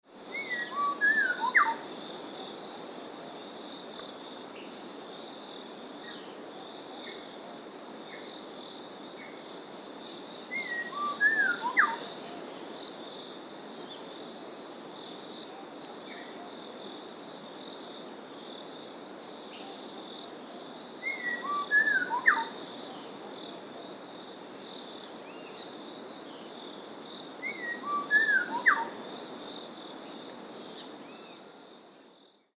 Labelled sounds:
Black-bellied Wren (Pheugopedius fasciatoventris)
- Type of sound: song
- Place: Puntarenas, Costa Rica
- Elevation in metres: 260
- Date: 2012-08-16 09:40